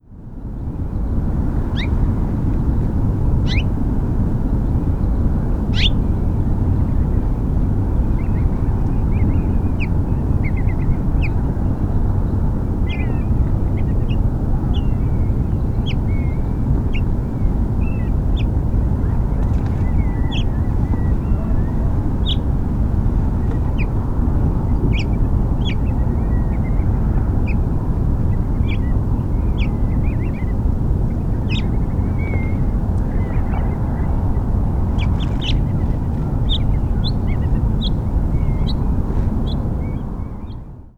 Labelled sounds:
House Finch (Haemorhous mexicanus)
- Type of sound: call, chirp, wing flutter, zree
- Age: adult
- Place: Morro Bay, San Luis Obispo County, California, United States
- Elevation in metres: 0
- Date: 2021-12-26 9:16